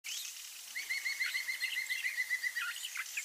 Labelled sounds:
Iberian Green Woodpecker (Picus sharpei)
- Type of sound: song
- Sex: male
- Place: cortijo los quejigares, sierra de las nieves, málaga, andalucía, Spain
- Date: 2016-02-02